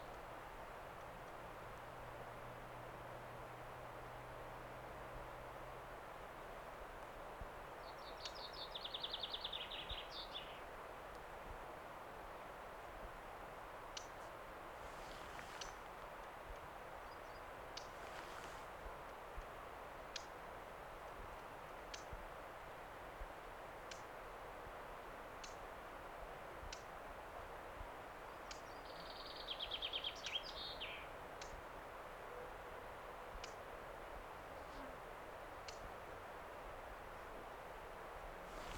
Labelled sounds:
Blyth's Reed Warbler (Acrocephalus dumetorum)
- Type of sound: call
- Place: Inverdruie, Highland, Scotland, United Kingdom
- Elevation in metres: 220
- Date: 2017-07-03 11:00